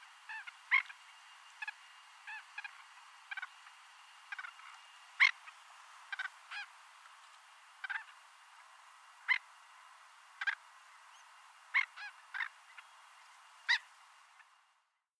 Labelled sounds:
Black-necked Stilt (Himantopus mexicanus)
- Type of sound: call
- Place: Ecuasal, Salinas, Santa Elena, Ecuador
- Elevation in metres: 0
- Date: 2015-01-23 09:30